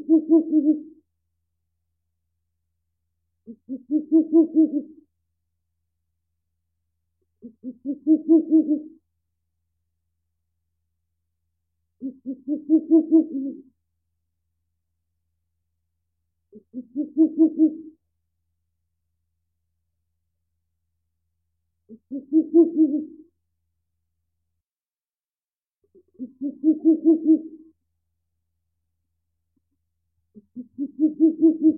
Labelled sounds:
Ural Owl (Strix uralensis)
- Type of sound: call